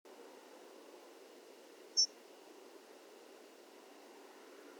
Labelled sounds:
Spotted Flycatcher (Muscicapa striata)
- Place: Ombrée d'Anjou, Maine-et-Loire, Pays de la Loire, France
- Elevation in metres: 90
- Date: 2020-08-11 04:57